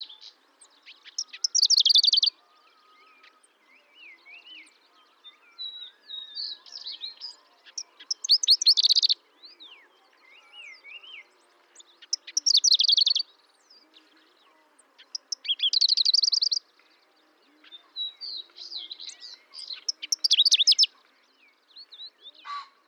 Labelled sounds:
Yellow-streaked Warbler (Phylloscopus armandii)
- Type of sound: song
- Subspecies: perplexus
- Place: Laoye Shan, Datong, Qinghai, China
- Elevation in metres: 2700
- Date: 2006-06-17 09:00
- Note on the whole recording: Dense hillside shrubland. Normalised 12dB HP 1200Hz